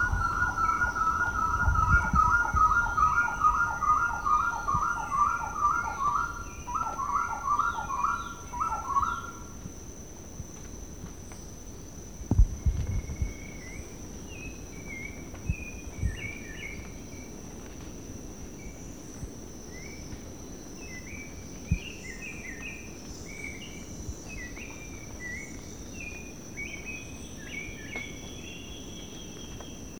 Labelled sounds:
Pale-vented Thrush (Turdus obsoletus)
- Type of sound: song